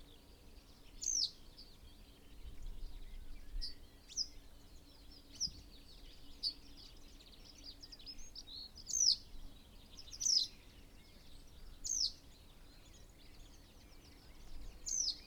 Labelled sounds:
Western Yellow Wagtail (Motacilla flava)